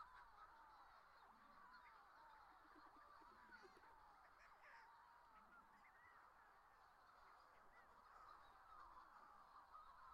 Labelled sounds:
Manx Shearwater (Puffinus puffinus)